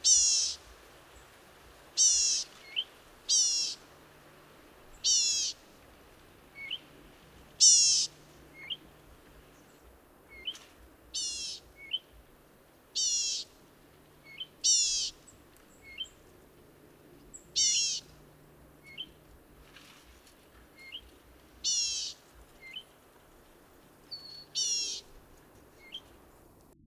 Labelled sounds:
Blue-grey Gnatcatcher (Polioptila caerulea)